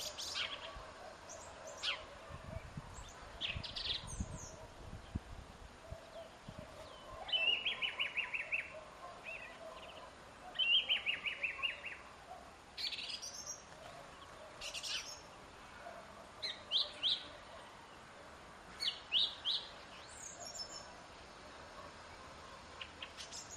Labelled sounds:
Song Thrush (Turdus philomelos)
- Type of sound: song